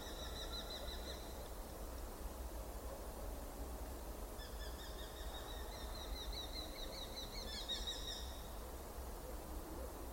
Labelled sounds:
Common Kestrel (Falco tinnunculus)
- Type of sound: flight call